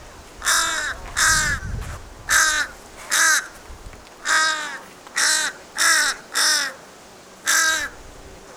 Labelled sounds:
Fish Crow (Corvus ossifragus)
- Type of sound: call
- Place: Smithtown (near Kings Park), Suffolk County, New York, United States
- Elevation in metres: 0
- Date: 2015-07-30 14:37